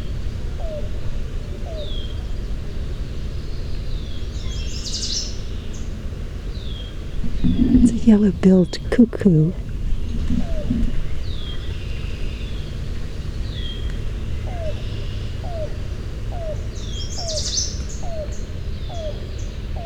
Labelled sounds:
Yellow-billed Cuckoo (Coccyzus americanus)
- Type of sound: song